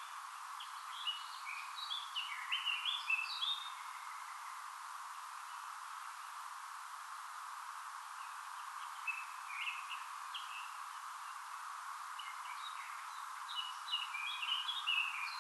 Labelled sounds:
Eurasian Blackcap (Sylvia atricapilla)
- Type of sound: song